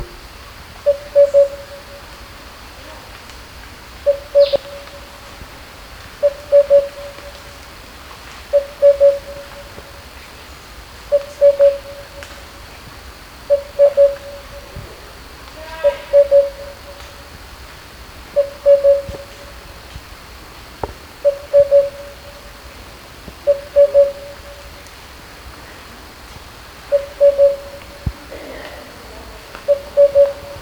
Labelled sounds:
Sunda Cuckoo (Cuculus lepidus)
- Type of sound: call
- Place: Kinabalu Park Hotel, Kinabalu Park, Ranau, Sabah, Malaysia
- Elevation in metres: 1600
- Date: 2018-07-31 11:00